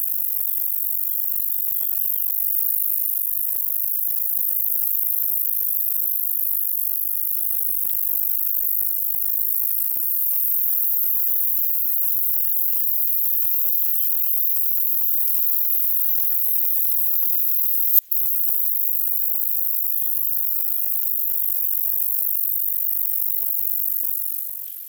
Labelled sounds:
Large Saw-tailed Bush-cricket (Polysarcus denticauda)
- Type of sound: calling song